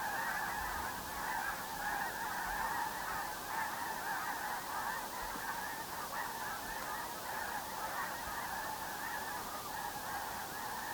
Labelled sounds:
Snow Goose (Anser caerulescens)
- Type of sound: call